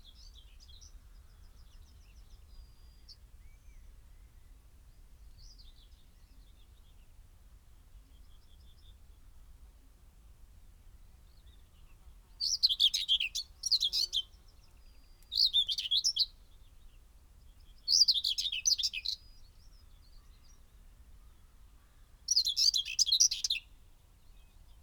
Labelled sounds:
Common Whitethroat (Curruca communis)
- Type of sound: song